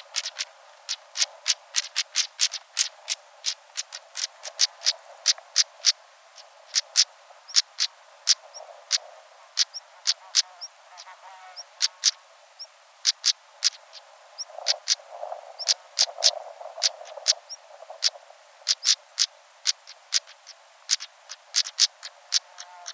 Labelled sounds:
European Stonechat (Saxicola rubicola)